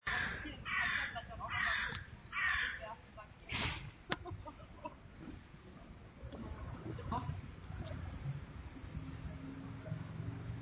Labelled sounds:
Hooded Crow (Corvus cornix)
- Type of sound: song
- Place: Berlin, central bus station, Germany
- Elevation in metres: 50
- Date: 2018-09-13 05:30
- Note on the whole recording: One male doing agressive displays against other male. It was perched in a building. Recording distance was 10 meters